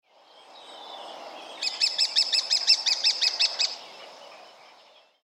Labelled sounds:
Lesser Spotted Woodpecker (Dryobates minor)
- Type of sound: call
- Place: Ribeiras do Támega, Tamaguelos, Oímbra, Galicia, Spain
- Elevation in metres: 360
- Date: 2022-05-13 16:30